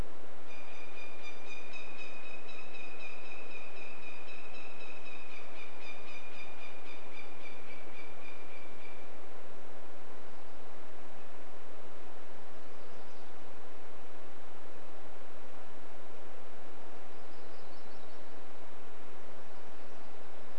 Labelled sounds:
Northern Goshawk (Accipiter gentilis)
- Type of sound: call
- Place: Mount Lorne, Yukon, Canada
- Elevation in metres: 900
- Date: 2021-06-19 08:15